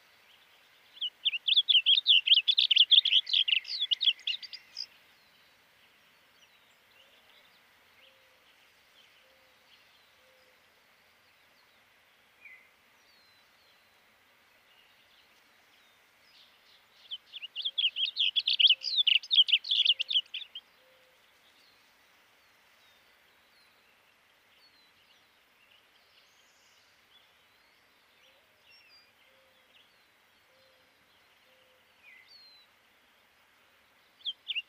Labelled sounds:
Blue Grosbeak (Passerina caerulea)